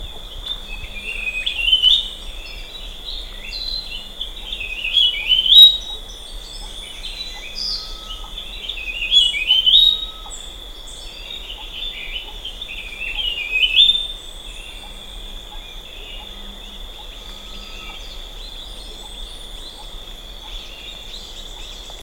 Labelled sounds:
Russet-crowned Warbler (Myiothlypis coronata)
- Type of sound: song
- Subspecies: regulus
- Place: Otun Quimbaya, Colombia
- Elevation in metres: 2000
- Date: 2016-01-31 06:00